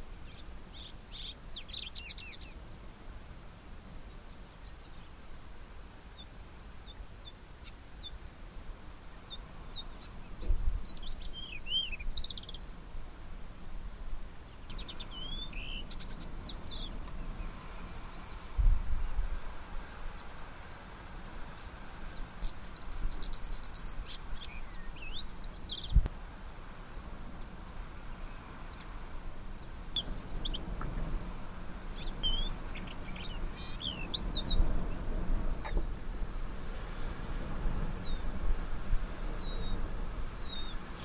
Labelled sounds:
Sabota Lark (Calendulauda sabota)
- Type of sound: song